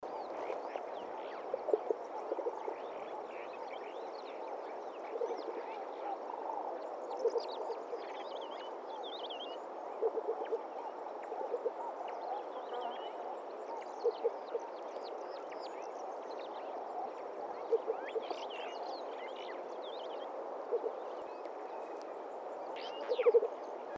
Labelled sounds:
Kori Bustard (Ardeotis kori)
- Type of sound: call
- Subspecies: struthiunculus
- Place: Buffalo Springs NP, Kenya
- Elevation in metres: 900
- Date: 2018-11-16 08:20
- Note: Two birds walking away slowly